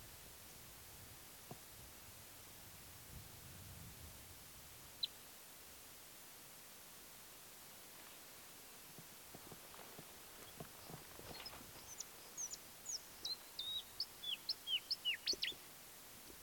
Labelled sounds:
Noisy Scrubbird (Atrichornis clamosus)
- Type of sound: song